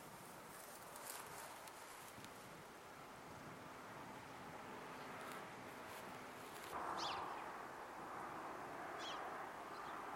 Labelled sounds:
Spanish Sparrow (Passer hispaniolensis)
- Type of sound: call